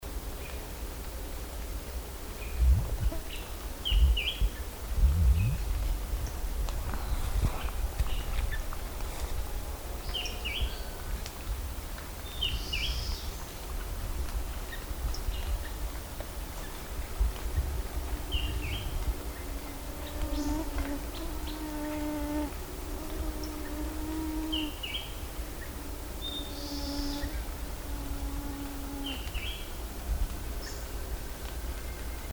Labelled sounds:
Shear-tailed Grey Tyrant (Muscipipra vetula)
- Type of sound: song
- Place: Parque Nacional Itatiaia (Hotel Simon), Rio de Janeiro, Brazil
- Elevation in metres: 1080
- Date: 2004-02-23